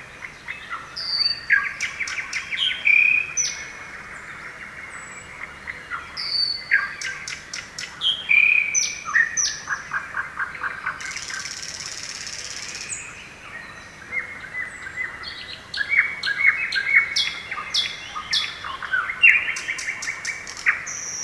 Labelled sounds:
Thrush Nightingale (Luscinia luscinia)
- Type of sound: song